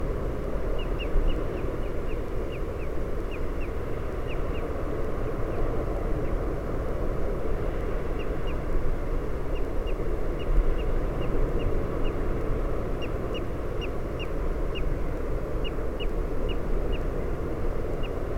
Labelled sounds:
Common Greenshank (Tringa nebularia)
- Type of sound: alarm call
- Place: Tacumshin Lake (East End), County Wexford, Ireland
- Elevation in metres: 0
- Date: 2022-07-31 23:30